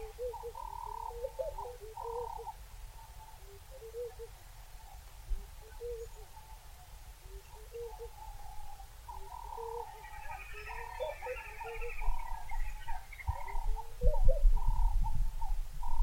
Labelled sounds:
Green Wood Hoopoe (Phoeniculus purpureus)
- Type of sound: call